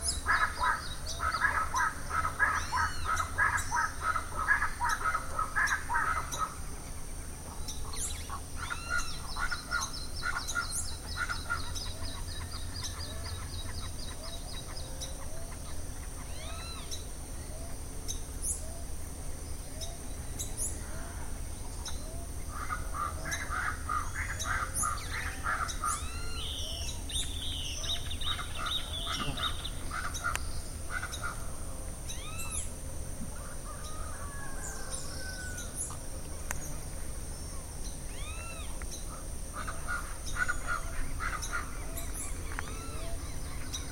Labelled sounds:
Buff-browed Chachalaca (Ortalis superciliaris)
- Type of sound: song